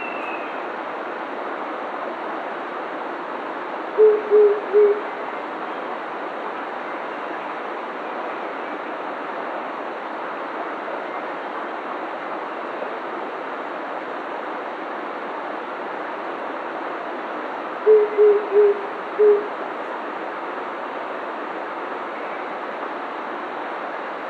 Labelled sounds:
Amethyst Brown Dove (Phapitreron amethystinus)
- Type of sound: song